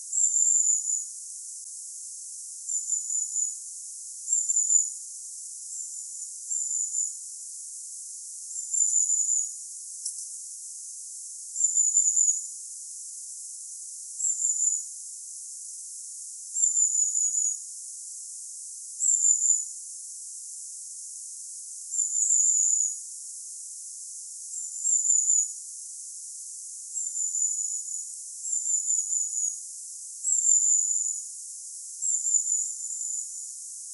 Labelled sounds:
Long-tailed Tit (Aegithalos caudatus)
- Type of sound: call